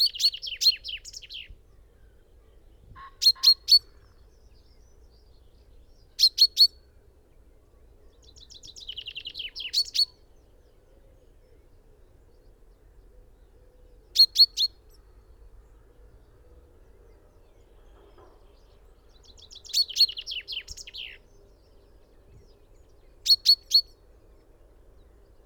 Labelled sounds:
Common Chaffinch (Fringilla coelebs)